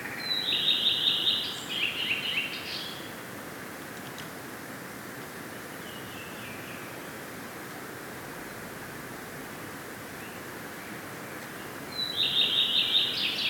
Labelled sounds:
Common Redstart (Phoenicurus phoenicurus)
- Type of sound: song